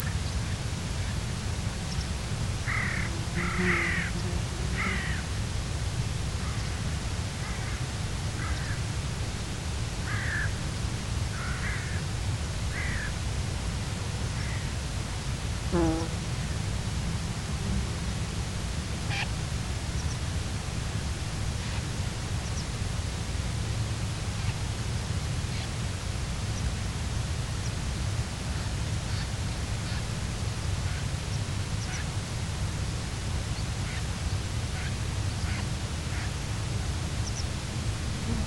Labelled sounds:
Grey Wagtail (Motacilla cinerea)
- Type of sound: flight call
- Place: Tory Island, County Donegal, County Donegal, Ireland
- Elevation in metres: 10
- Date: 2021-09-02 07:00